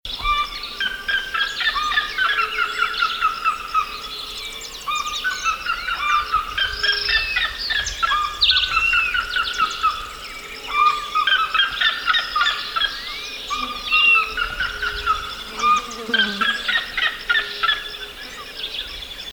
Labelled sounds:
Black-legged Seriema (Chunga burmeisteri)
- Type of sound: duet, song
- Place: Boyuibe Road, Bolivia
- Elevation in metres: 800
- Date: 2018-12-10 06:30